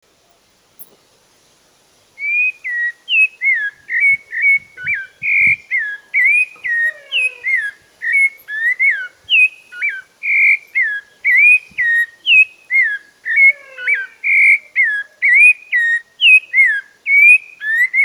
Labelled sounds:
Rufous-bellied Thrush (Turdus rufiventris)
- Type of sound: song
- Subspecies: rufiventris
- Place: Pelotas, Pelotas, Rio Grande do Sul, Brazil
- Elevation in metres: 20
- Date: 2015-11-04 05:45